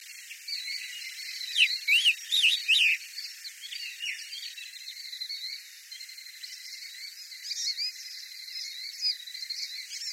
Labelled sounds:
Scarlet Tanager (Piranga olivacea)
- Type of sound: song
- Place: Norfolk County, Ontario, Canada
- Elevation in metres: 170